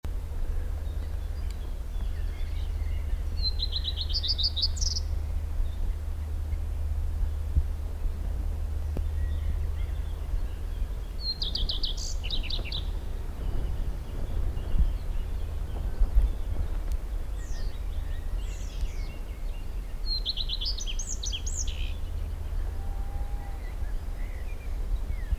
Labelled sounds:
Common Redstart (Phoenicurus phoenicurus)
- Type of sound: song
- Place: Lörrach, Freiburg, Baden-Württemberg, Germany
- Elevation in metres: 340
- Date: 2021-05-12 09:44